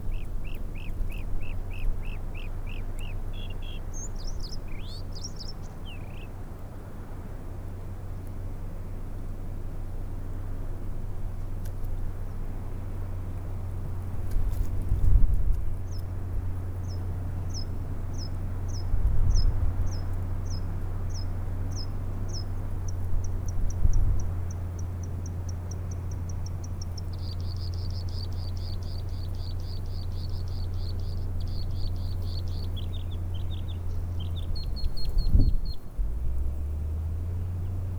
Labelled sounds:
Bluethroat (Luscinia svecica)
- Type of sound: song